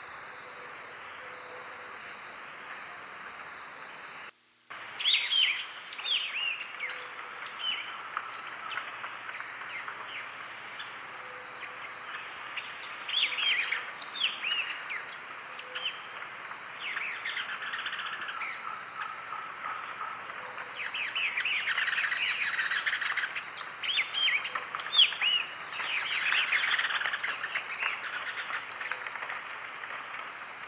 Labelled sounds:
Grey-headed Tanager (Eucometis penicillata)
- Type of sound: call, song
- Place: Igarapé Buritizal, Ilha do Curuá, Arquipélago do Bailique, Macapá, Amapá, Brazil
- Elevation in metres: 20
- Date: 1996-11-15 7:30
- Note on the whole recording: DCB 123-2C, natural and after play-back